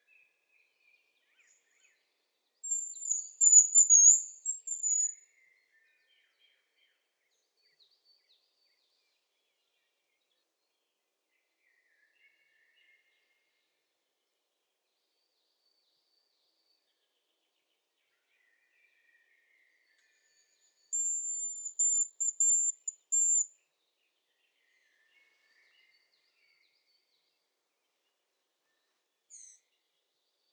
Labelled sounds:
Hazel Grouse (Tetrastes bonasia)
- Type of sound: song
- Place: Bellefontaine, Jura, Bourgogne-Franche-Comté, France
- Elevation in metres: 1100
- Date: 2021-04-23 07:00